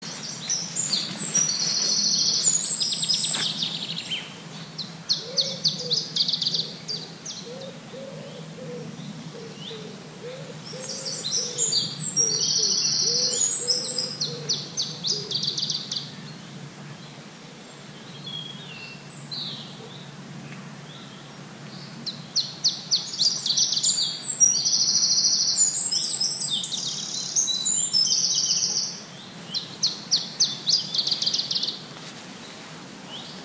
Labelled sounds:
Iberian Chiffchaff (Phylloscopus ibericus)
- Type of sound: song
- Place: Prussia Cove, Cornwall, England, United Kingdom
- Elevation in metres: 40
- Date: 2017-05-18 07:21